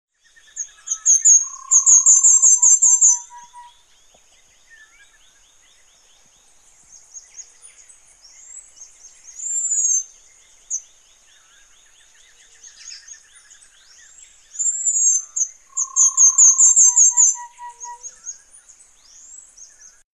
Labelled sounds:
Glaucous Tanager (Thraupis glaucocolpa)
- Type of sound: song
- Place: Morrocoy NP, Falcon, Venezuela
- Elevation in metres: 0
- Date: 1997-02-10 07:00
- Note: ID certainty 100%. (Archiv. tape 53 side A track 9 seq. B)